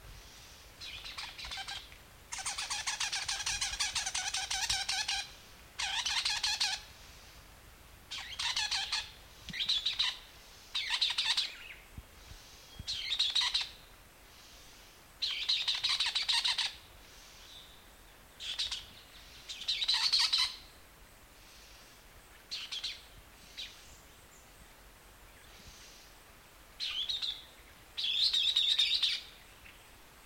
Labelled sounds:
Greater Honeyguide (Indicator indicator)
- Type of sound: call, guiding calls
- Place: Parc National de la Comoé, northern area., Ivory Coast
- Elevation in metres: 260
- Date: 2016-05-02 07:00